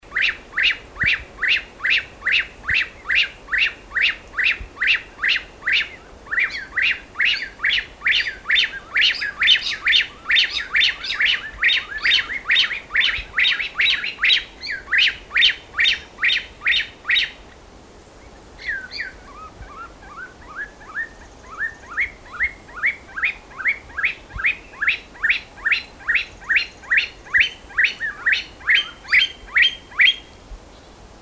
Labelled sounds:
Stone Partridge (Ptilopachus petrosus)
- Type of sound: song
- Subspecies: petrosus
- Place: Shai Hills Resource Reserve, Ghana
- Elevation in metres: 100
- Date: 2010-03-01
- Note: A group of five birds in Shai Hills spooked from the trail then they began singing from cover